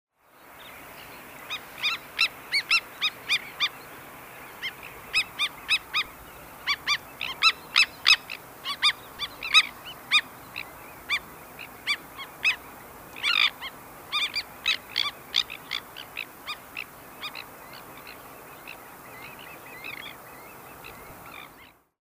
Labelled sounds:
Elegant Tern (Thalasseus elegans)
- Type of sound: flight call
- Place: J Street Marina, Chula Vista, San Diego Co, California, United States
- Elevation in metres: 0
- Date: 2020-06-05 07:11
- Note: 1/2 dozen in flight in flight